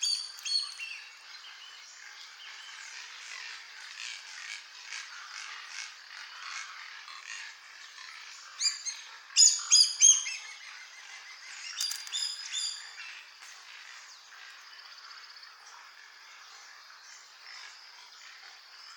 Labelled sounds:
Common Black Hawk (Buteogallus anthracinus)
- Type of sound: song